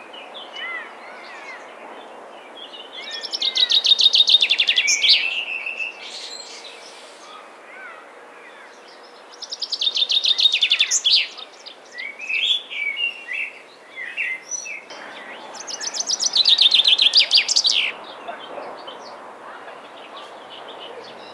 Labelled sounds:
Common Chaffinch (Fringilla coelebs)
- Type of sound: song